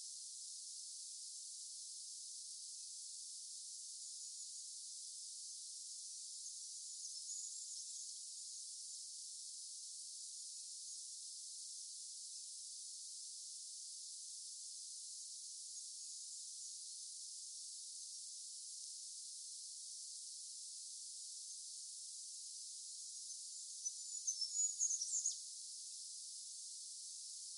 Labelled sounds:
Goldcrest (Regulus regulus)
- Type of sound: song